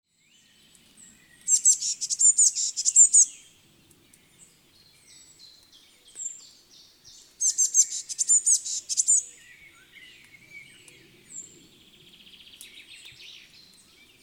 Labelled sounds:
Eurasian Blue Tit (Cyanistes caeruleus)
- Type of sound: call
- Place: Hanila Parish, Lääne County, Estonia
- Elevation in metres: 20
- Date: 2014-05-10 09:00
- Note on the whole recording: Not sure about function of that call